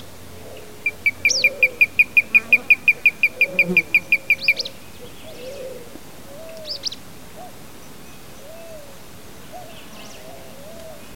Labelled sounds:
Olive-crowned Crescentchest (Melanopareia maximiliani)
- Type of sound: song